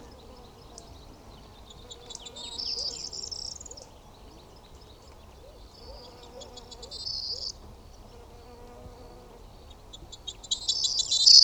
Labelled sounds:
Corn Bunting (Emberiza calandra)
- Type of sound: song